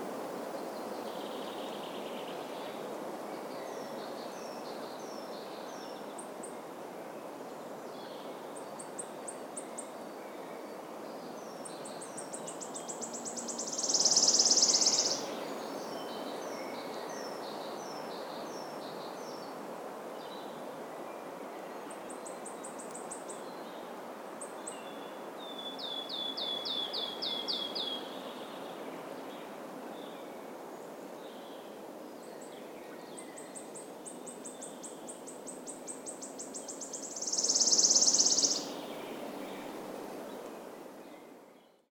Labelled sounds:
Wood Warbler (Phylloscopus sibilatrix)
- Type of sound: song